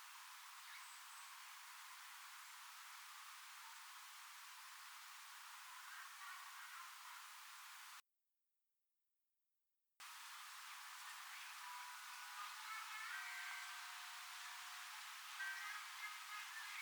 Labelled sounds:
Common Blackbird (Turdus merula)
- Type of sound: song